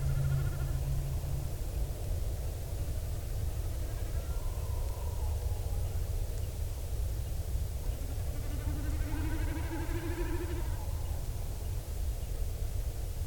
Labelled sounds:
Eurasian Bittern (Botaurus stellaris)
- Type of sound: song